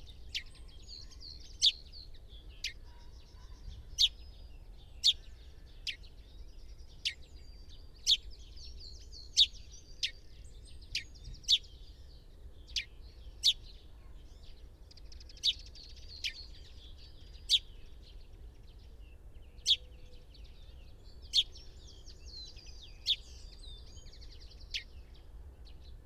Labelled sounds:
Eurasian Tree Sparrow (Passer montanus)
- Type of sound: call